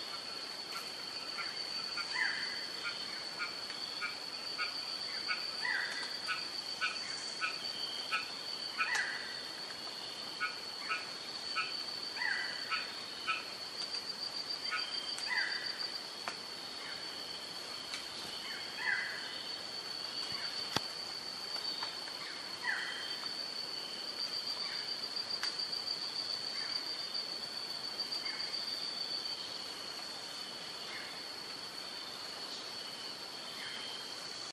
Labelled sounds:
Barred Forest Falcon (Micrastur ruficollis)
- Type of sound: song